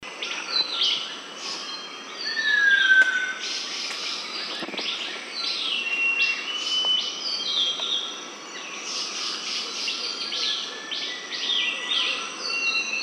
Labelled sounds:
Sunda Frogmouth (Batrachostomus cornutus)
- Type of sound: call
- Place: Kubah National Park, waterfall trail, Sarawak, Malaysia
- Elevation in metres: 330
- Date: 2014-02-19 06:41
- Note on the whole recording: In Kerangas-type forest. Same bird as XC170302. Seven whistles of the frogmouth on this track